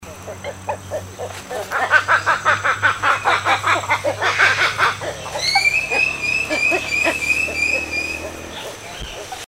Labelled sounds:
Boat-billed Heron (Cochlearius cochlearius)
- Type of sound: call
- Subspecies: panamensis
- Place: CATIE campus, Turrialba, Costa Rica
- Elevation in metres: 600
- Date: 2014-01-08 15:30